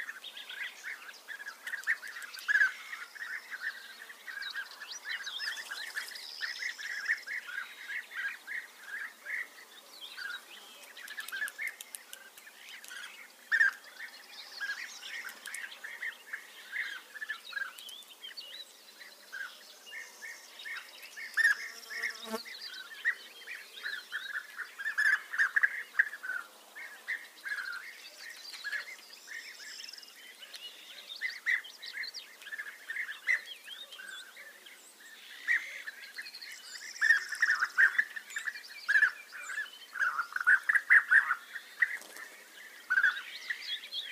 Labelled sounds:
European Bee-eater (Merops apiaster)